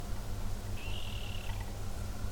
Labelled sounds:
Water Rail (Rallus aquaticus)
- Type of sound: flight call, nocturnal flight call
- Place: Arrondissement de Poitiers (near Liniers), Vienne, Nouvelle-Aquitaine, France
- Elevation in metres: 130
- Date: 2023-04-07 00:00